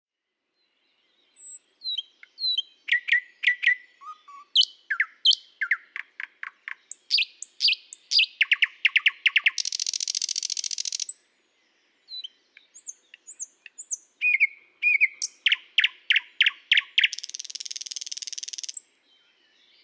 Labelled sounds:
Thrush Nightingale (Luscinia luscinia)
- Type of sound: song
- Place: Bialowieza, Poland
- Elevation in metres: 170
- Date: 2016-05-08 04:37